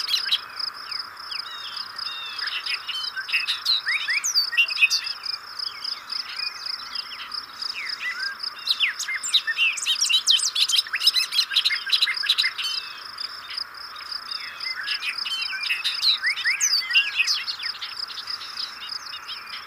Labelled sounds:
Bobolink (Dolichonyx oryzivorus)